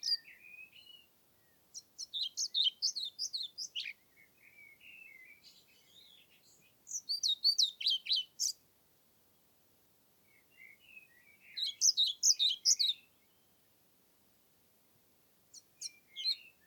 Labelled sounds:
European Pied Flycatcher (Ficedula hypoleuca)
- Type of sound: song